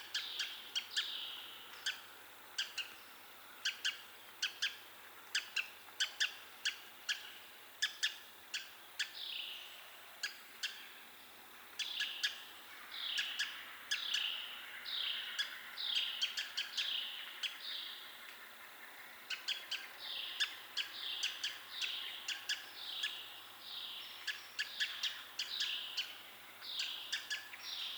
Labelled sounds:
Winter Wren (Troglodytes hiemalis)
- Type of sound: call